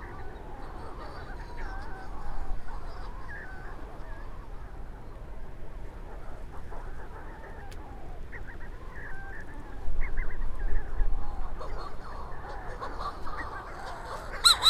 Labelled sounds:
Manx Shearwater (Puffinus puffinus)